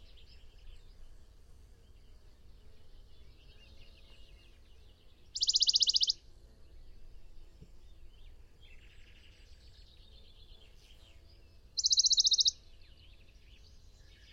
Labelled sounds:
Western Bonelli's Warbler (Phylloscopus bonelli)
- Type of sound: song